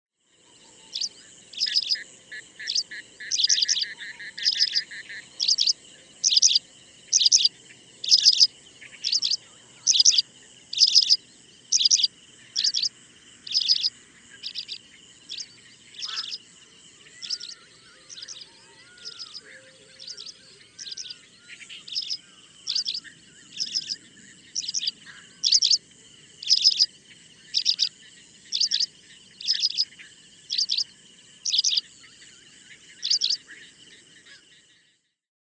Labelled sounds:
Paddyfield Pipit (Anthus rufulus)
- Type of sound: song
- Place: Bundala Ramsar Wetland, Sri Lanka
- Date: 2016-03-27 5:45
- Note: Singing from the ground at dawn